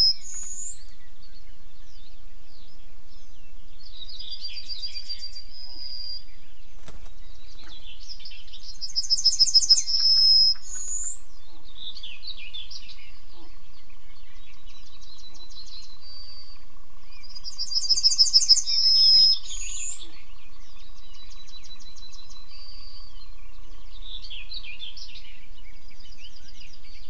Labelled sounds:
Yellowhammer (Emberiza citrinella)
- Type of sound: song